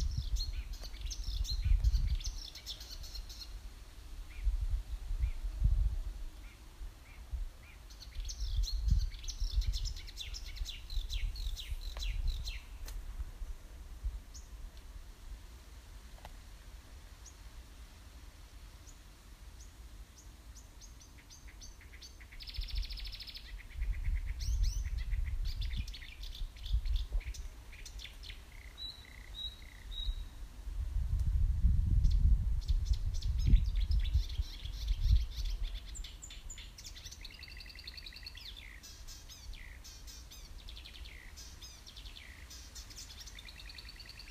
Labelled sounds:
Marsh Warbler (Acrocephalus palustris)
- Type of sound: song